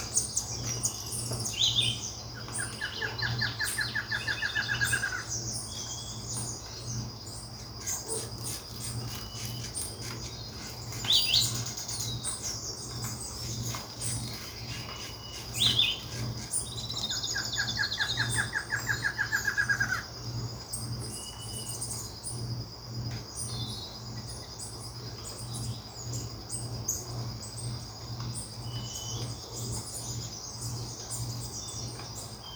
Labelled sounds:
Chivi Vireo (Vireo chivi)
- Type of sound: song